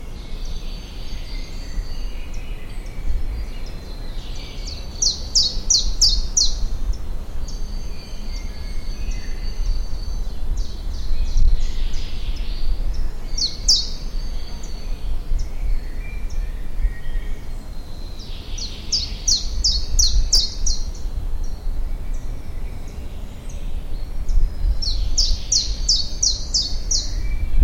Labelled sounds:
Common Chiffchaff (Phylloscopus collybita)
- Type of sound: call, song
- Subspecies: brevirostris
- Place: Sarıyer, Istanbul, Turkey
- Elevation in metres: 160
- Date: 2013-04-10 14:00